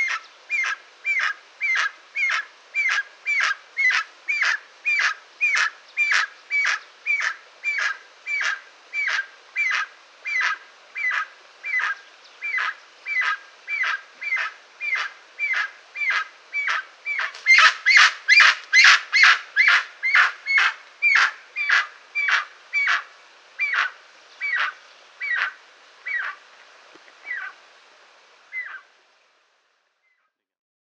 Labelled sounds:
Red-faced Guan (Penelope dabbenei)
- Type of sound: call